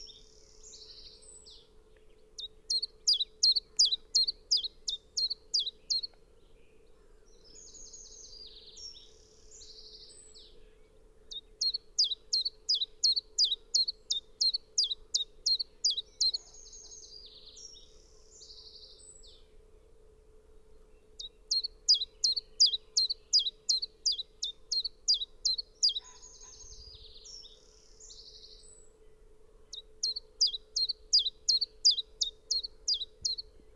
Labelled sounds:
Common Chiffchaff (Phylloscopus collybita)
- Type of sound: song